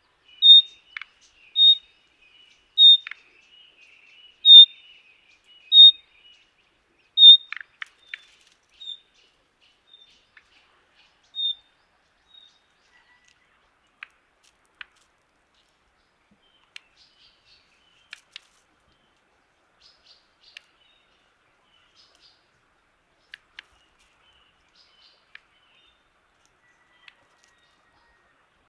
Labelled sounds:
Common Nightingale (Luscinia megarhynchos)
- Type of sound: song